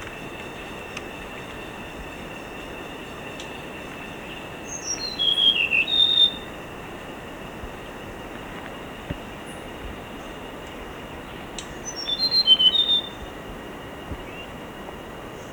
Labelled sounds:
Indochinese Blue Flycatcher (Cyornis sumatrensis)